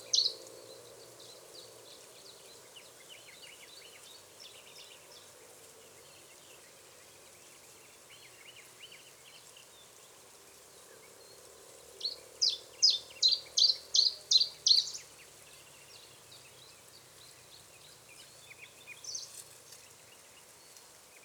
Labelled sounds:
Common Chiffchaff (Phylloscopus collybita)
- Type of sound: song